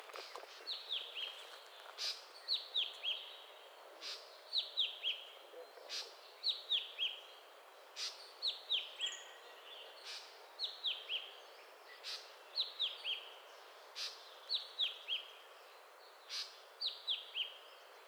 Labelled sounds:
Black Drongo (Dicrurus macrocercus)
- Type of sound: call
- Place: Avalahalli Forest (near Bengaluru), Bangalore Division, Karnataka, India
- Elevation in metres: 950
- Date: 2023-12-21 08:30
- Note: Habitat: Avalahalli state forest has a mix of eucalyptus plantations among others Behavior: Noted the drongo vocalising this. But it is unclear what the behaviour correlates with